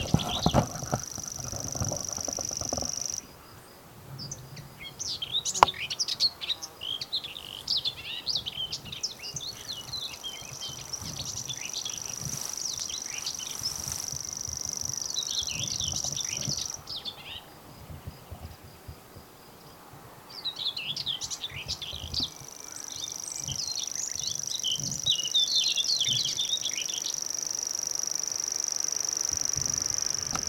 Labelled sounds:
Common Grasshopper Warbler (Locustella naevia)
- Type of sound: song